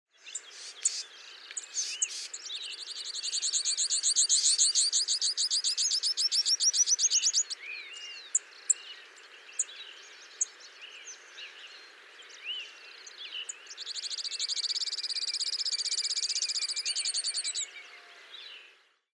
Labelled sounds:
Grassland Yellow Finch (Sicalis luteola)
- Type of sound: song
- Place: Quetalmahue, Chiloé, X Región, Chile
- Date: 2018-12-05 08:30